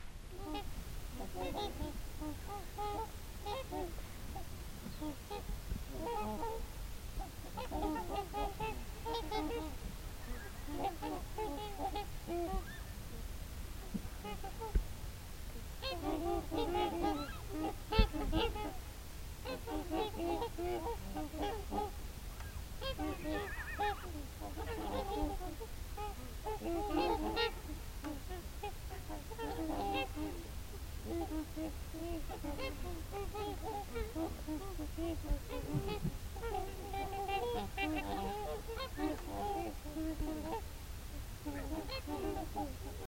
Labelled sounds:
Trumpeter Swan (Cygnus buccinator)
- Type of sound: call
- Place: Ghost Ridge Lake, Blackfeet Res, Glacier County, Montana, United States
- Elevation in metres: 1300
- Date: 2015-11-15 10:16